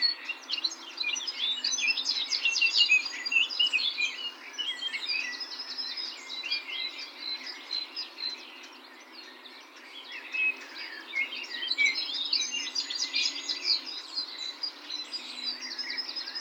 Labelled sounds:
European Goldfinch (Carduelis carduelis)